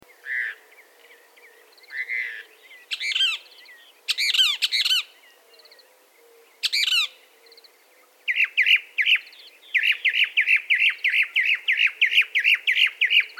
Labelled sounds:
Northern Mockingbird (Mimus polyglottos)
- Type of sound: song
- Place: Horse Canyon, Las Animas Co., Colorado, United States
- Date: 2007-05-20 05:45